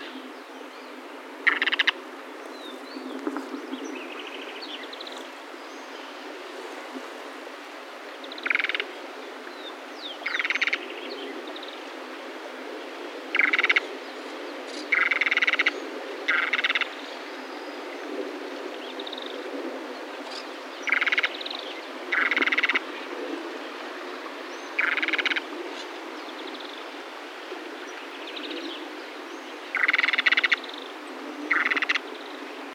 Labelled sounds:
Chotoy Spinetail (Schoeniophylax phryganophilus)
- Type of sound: call